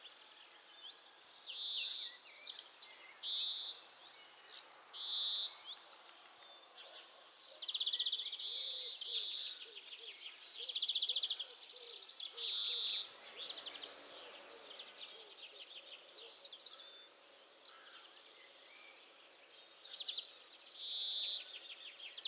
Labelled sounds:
European Greenfinch (Chloris chloris)
- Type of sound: song
- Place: Écretteville-lès-Baons, Seine-Maritime, Normandie, France
- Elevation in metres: 130
- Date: 2020-04-19 09:00